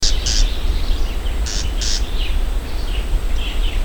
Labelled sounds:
Common Newtonia (Newtonia brunneicauda)
- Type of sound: call
- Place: Northeast Montagne des Français, Madagascar
- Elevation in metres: 140
- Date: 2021-06-21 01:30